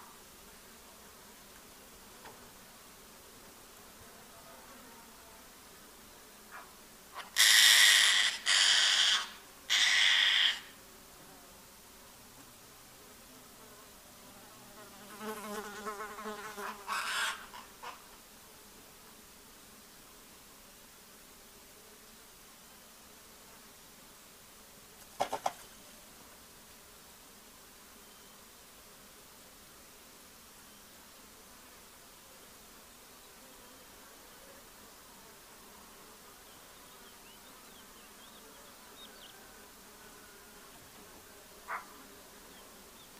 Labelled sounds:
European Roller (Coracias garrulus)
- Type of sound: call